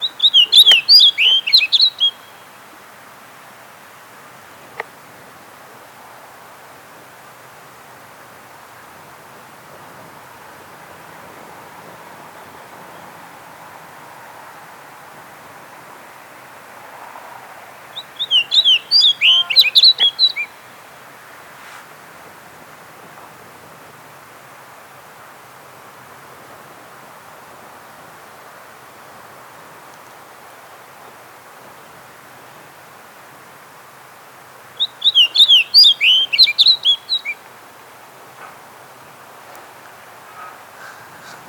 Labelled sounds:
Snow Bunting (Plectrophenax nivalis)
- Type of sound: song
- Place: Longyearbyen, Svalbard, Norway
- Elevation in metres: 0
- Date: 2022-06-10 17:00